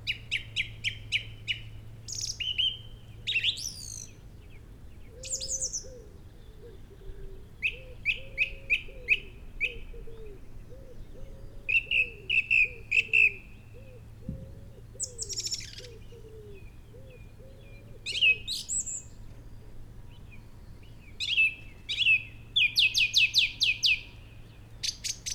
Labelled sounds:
Song Thrush (Turdus philomelos)
- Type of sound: song